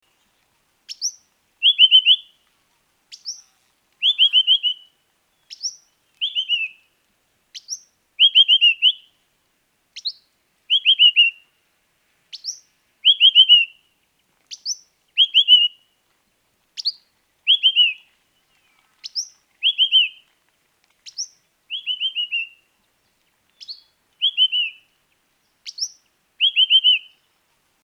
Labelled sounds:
White-browed Scrub Robin (Cercotrichas leucophrys)
- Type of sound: song
- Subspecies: leucoptera
- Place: Awash National Park, Ethiopia
- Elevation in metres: 1000
- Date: 2014-12-25 10:00